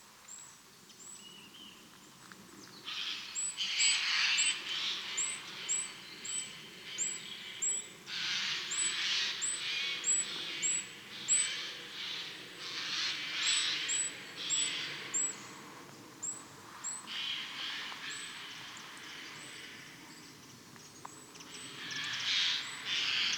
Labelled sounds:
Eurasian Jay (Garrulus glandarius)
- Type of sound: alarm call, flight call
- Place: Poigny-la-Forêt, Yvelines, Île-de-France, France
- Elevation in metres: 170
- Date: 2022-11-05 09:00